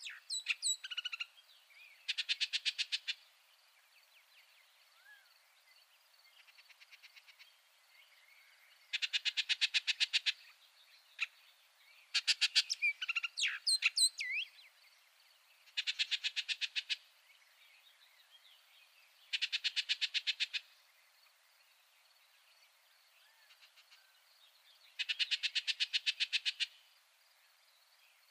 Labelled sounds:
Bullock's Oriole (Icterus bullockii)
- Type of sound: dawn song